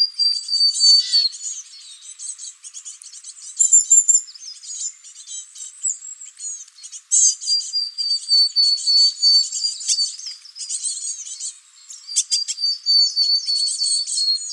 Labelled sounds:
Willow Tit (Poecile montanus)